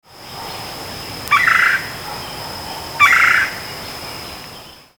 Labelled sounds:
Red-bellied Woodpecker (Melanerpes carolinus)
- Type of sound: call
- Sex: male
- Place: Terrace Green Trace, Stone Mountain, Georgia, United States
- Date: 2009-06-04 08:30